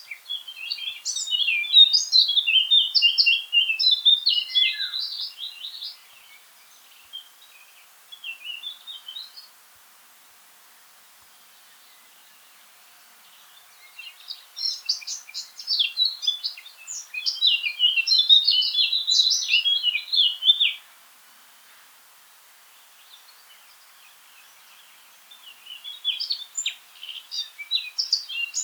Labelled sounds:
Eurasian Blackcap (Sylvia atricapilla)
- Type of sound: song